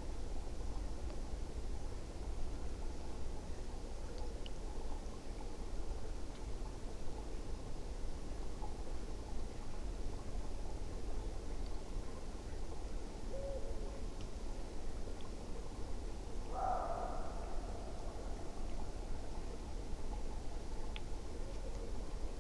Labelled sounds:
Eurasian Eagle-Owl (Bubo bubo)
- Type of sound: song